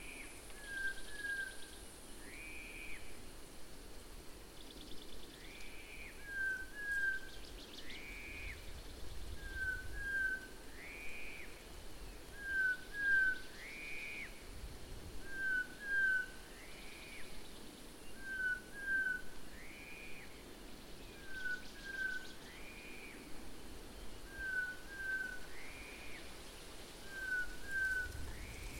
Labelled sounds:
Albertine Sooty Boubou (Laniarius holomelas)
- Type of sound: song
- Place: Mgahinga National Park, Kisoro, Uganda
- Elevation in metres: 2400
- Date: 2005-11-20 16:30
- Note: No modification. Different individual from XC703443, XC703444 and XC703445. No playback used. Along the trail to Mt. Sabinyo, no exact coordinates